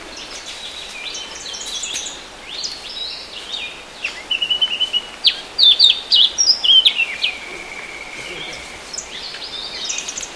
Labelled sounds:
Ashy-bellied White-eye (Zosterops citrinella)
- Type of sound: call, song
- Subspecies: albiventris
- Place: Damar Island, Southwest Maluku, Indonesia
- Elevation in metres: 320
- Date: 2014-10-16 10:30